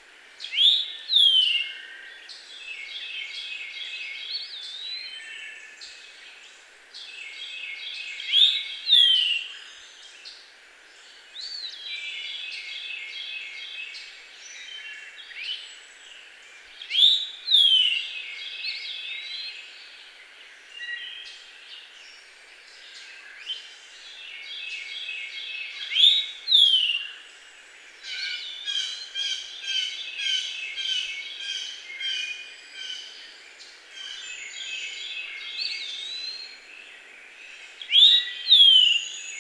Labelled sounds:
Eastern Towhee (Pipilo erythrophthalmus)
- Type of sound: song